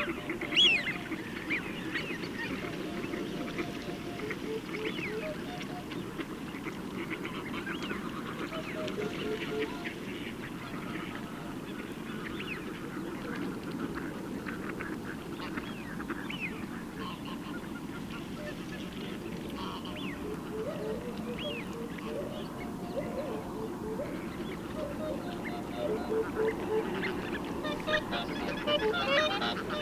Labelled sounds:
Whooper Swan (Cygnus cygnus)
- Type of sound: call